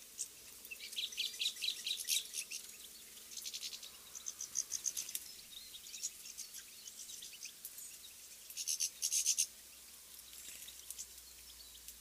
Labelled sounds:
European Goldfinch (Carduelis carduelis)